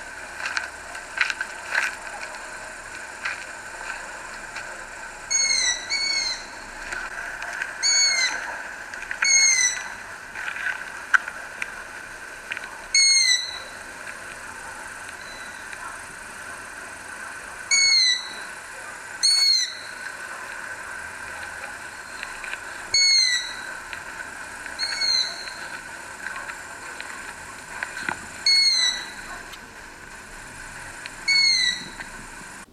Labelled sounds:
Long-eared Owl (Asio otus)
- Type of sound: begging call